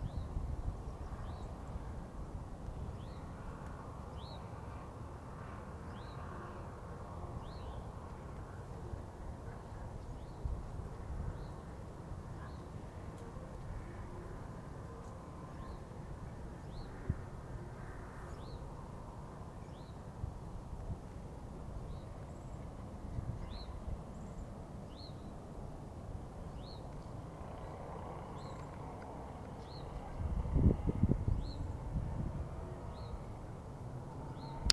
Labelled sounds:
Hutton's Vireo (Vireo huttoni)
- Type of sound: call